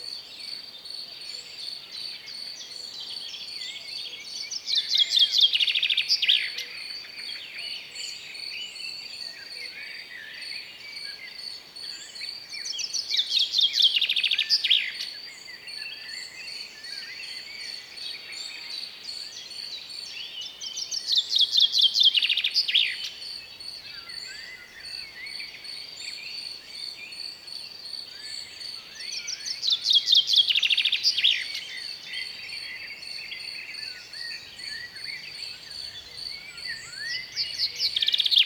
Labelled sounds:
Common Chaffinch (Fringilla coelebs)
- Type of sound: song